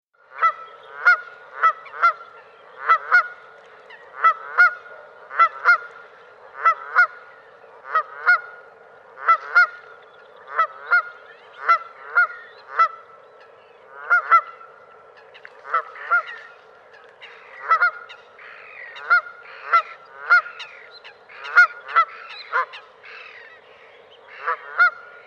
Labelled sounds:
Canada Goose (Branta canadensis)
- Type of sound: call
- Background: Kokmeeuw)
- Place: Smientenplas, Kallo, Oost-Vlaanderen, Belgium
- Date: 2008-05-04 07:10